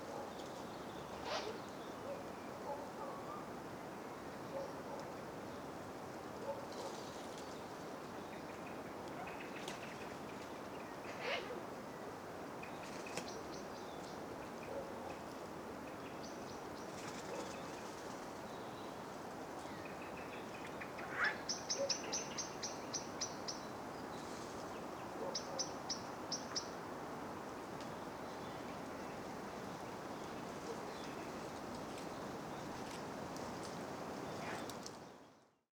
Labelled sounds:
Ural Owl (Strix uralensis)
- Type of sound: call